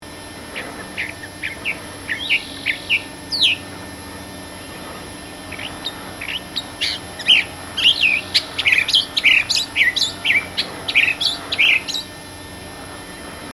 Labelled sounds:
California Thrasher (Toxostoma redivivum)
- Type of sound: song
- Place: Santa Barbara Botanic Gardens, California, United States
- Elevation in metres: 100
- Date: 2006-06-10 9:00